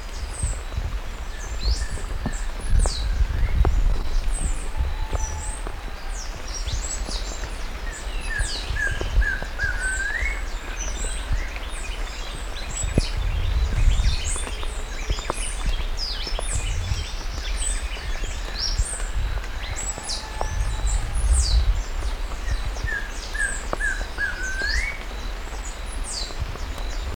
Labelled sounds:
Watkins's Antpitta (Grallaria watkinsi)
- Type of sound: song